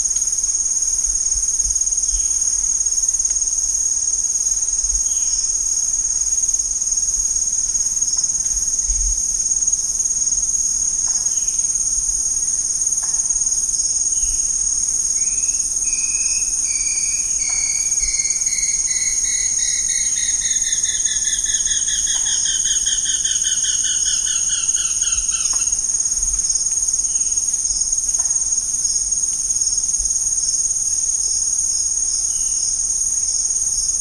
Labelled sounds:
Long-tailed Woodcreeper (Deconychura longicauda)
- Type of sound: song